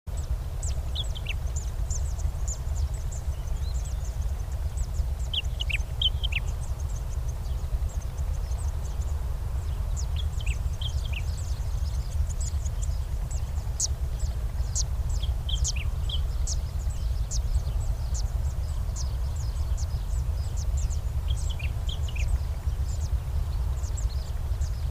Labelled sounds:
Common Bulbul (Pycnonotus barbatus)
- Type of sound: alarm call, song
- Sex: male
- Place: sidi moussa-oualidia, el jadida, marruecos, Morocco
- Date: 2017-06-19
- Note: El hábitat consiste en un mosaico de pequeñas parecelas de cultivo con cereal y diferentes tipos de verduras. El modo de plantación es tradicional y se emplean pocos productos fitosanitarios. El bulbul vive en las lindes de cañas y ricino que separan los diferentes terrenos y en el escaso arbolado de acacia y eucalipto